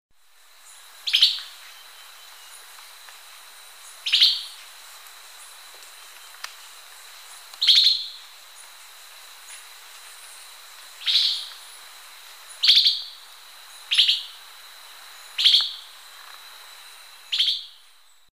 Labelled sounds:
Tyrannine Woodcreeper (Dendrocincla tyrannina)
- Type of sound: call
- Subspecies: tyrannina
- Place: Pichincha: Mindo area, Ecuador
- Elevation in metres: 1700